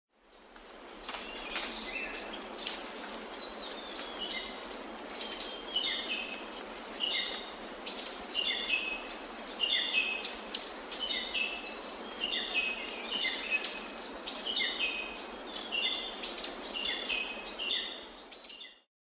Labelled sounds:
Yellow-margined Flatbill (Tolmomyias flavotectus)
- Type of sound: begging call
- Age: juvenile
- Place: Esmeraldas: Playa de Oro, village and vicinity, Río Santiago, Ecuador
- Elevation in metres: 130
- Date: 1997-07-25